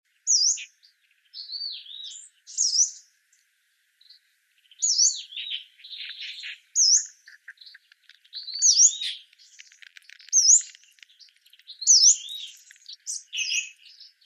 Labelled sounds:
Yellow-browed Warbler (Phylloscopus inornatus)
- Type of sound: song
- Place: Hangzhou Shi, Zhejiang Sheng, China
- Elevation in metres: 10
- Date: 2013-04-19 09:00